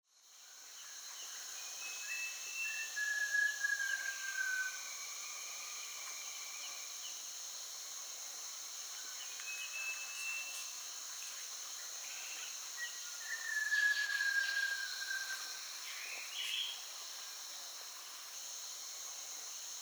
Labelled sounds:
Red-tailed Bristlebill (Bleda syndactylus)
- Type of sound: song
- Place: Kirimia, Semuliki National Park, Bundibugyo, Western Region, Uganda
- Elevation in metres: 700
- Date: 2015-03-09 08:18